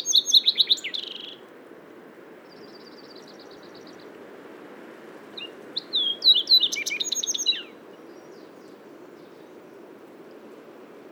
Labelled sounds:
Thick-billed Fox Sparrow (Passerella megarhyncha)
- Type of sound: song